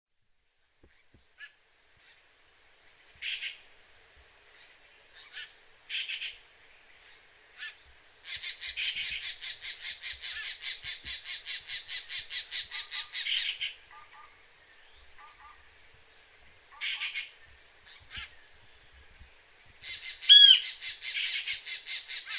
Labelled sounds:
Bushy-crested Jay (Cyanocorax melanocyaneus)
- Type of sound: call, song
- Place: Morazan, El Salvador
- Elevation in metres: 1400
- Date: 2013-11-02 07:30
- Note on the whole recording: Recorded at Cerro Cacahuatique Natural Protected Area, Morazán. Amplified recording